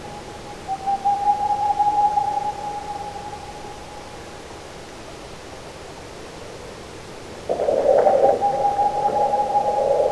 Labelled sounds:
Boreal Owl (Aegolius funereus)
- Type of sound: song